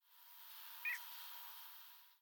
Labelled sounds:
Little Bittern (Ixobrychus minutus)
- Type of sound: nocturnal flight call
- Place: Cassen, Landes, Nouvelle-Aquitaine, France
- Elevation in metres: 50
- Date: 2020-08-21 00:34
- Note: high pass filter (800 Hz, 12db), fade in, fade out, amplification +10 db